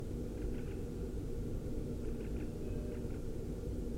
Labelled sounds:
Common Moorhen (Gallinula chloropus)
- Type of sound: nocturnal flight call
- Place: Avignon, Vaucluse, Provence-Alpes-Côte d'Azur, France
- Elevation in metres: 20
- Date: 2020-04-08 22:07